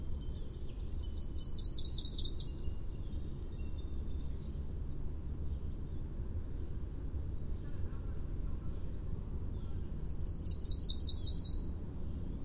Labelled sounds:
Slate-throated Whitestart (Myioborus miniatus)
- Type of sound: song
- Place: Mex DF entrance Desierto de los Leones, Mexico
- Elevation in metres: 2900
- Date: 2014-02-22 09:30